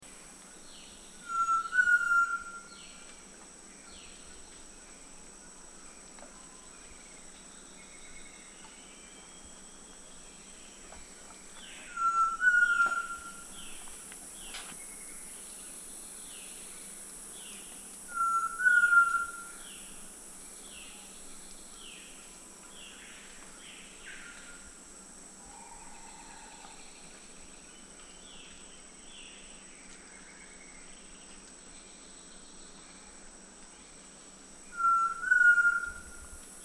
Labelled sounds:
Elusive Antpitta (Grallaria eludens)
- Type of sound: song
- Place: Parque estadual Chandless, State of Acre, Brazil
- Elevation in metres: 180
- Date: 2019-05-05 09:30